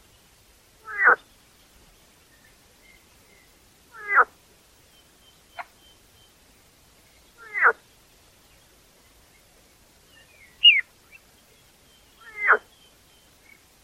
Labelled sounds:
Little Ringed Plover (Charadrius dubius)